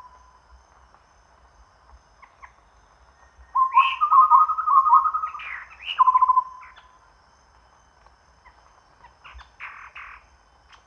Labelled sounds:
Chestnut-rumped Babbler (Stachyris maculata)
- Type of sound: song